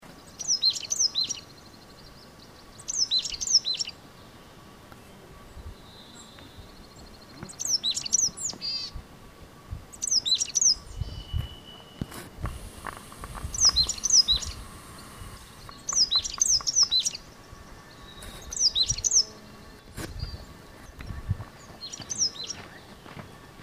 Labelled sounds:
Boreal Chickadee (Poecile hudsonicus)
- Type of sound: call, song
- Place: Summit Lake, Waterton Lakes National Park, Alberta, Canada
- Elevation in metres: 2000
- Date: 2015-07-04 10:00